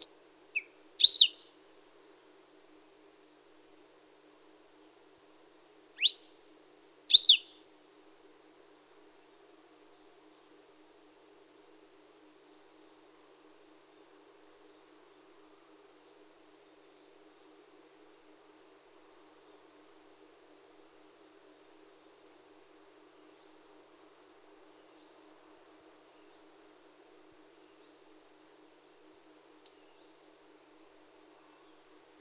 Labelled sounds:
Marsh Warbler (Acrocephalus palustris)
- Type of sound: song